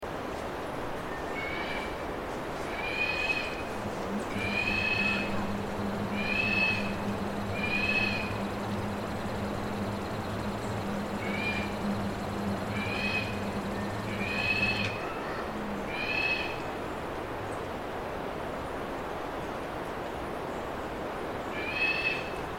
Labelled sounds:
Black-and-chestnut Eagle (Spizaetus isidori)
- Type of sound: call
- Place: Nono-Tandayapa road, Pichincha, Ecuador
- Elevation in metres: 1800
- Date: 2007-11-07 14:00
- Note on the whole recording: Call from a fledged juvenile, the adult was sitting in the same tree with a prey